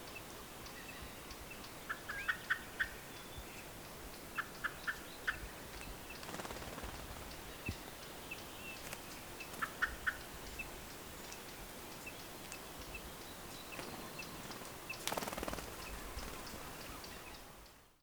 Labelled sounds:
Azores Bullfinch (Pyrrhula murina)